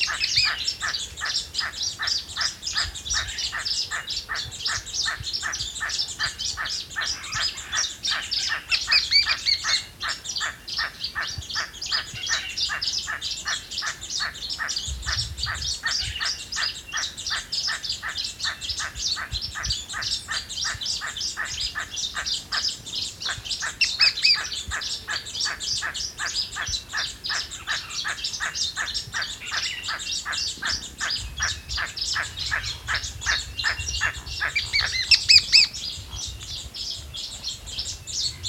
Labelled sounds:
White-throated Toucanet (Aulacorhynchus albivitta)
- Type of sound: song